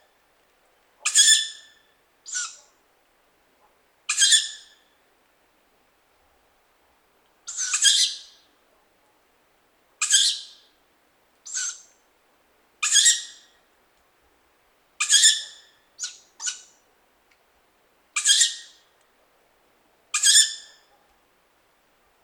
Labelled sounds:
Tawny Owl (Strix aluco)